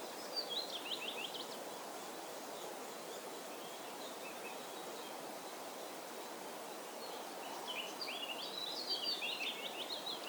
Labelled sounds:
Eurasian Blackcap (Sylvia atricapilla)